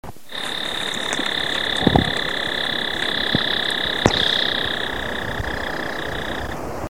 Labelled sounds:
Loja Tapaculo (Scytalopus androstictus)
- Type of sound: song?
- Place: Rio Blanco, Majaz Mine, Piura, Peru
- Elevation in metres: 3000